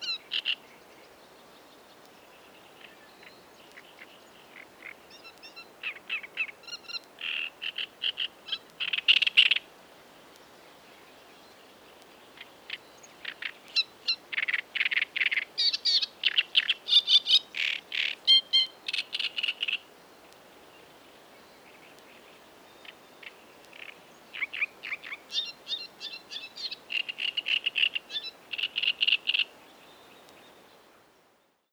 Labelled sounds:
Great Reed Warbler (Acrocephalus arundinaceus)
- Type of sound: song